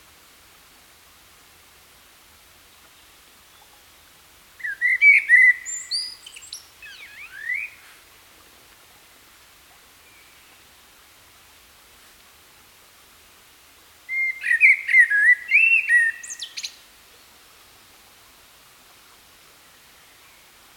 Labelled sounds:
Common Blackbird (Turdus merula)
- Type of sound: song